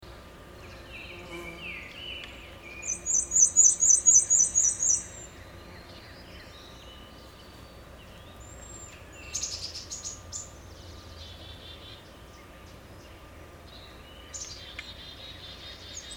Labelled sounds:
Black-and-white Warbler (Mniotilta varia)
- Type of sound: song
- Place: Lancy Brook Wetlands Brookline / Mason, Hillsborough County, New Hampshire, United States
- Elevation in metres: 110
- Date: 2019-05-25 08:30